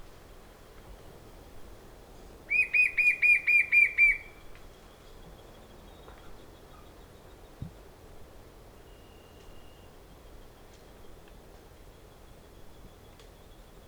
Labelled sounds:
White-shouldered Fire-eye (Pyriglena leucoptera)
- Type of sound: song
- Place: Iguaí, Bahia, Brazil
- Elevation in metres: 1000
- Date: 2023-07-16 07:25